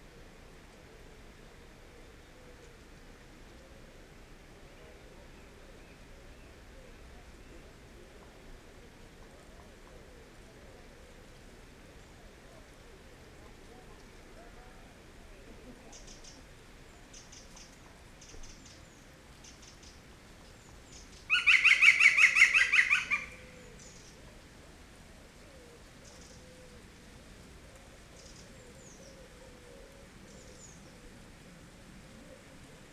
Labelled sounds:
European Green Woodpecker (Picus viridis)
- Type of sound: song